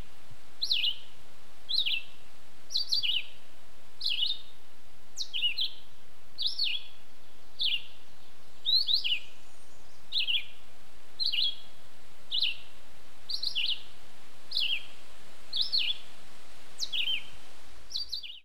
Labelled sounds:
Red-eyed Vireo (Vireo olivaceus)
- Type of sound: song